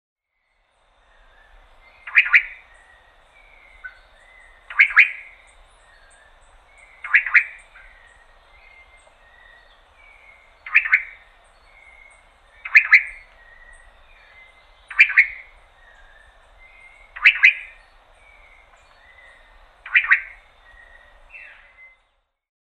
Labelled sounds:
Whiskered Wren (Pheugopedius mystacalis)
- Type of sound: call
- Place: Palmichal area, Carabobo 600 -, Venezuela
- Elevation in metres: 1400
- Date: 1995-06-04 10:15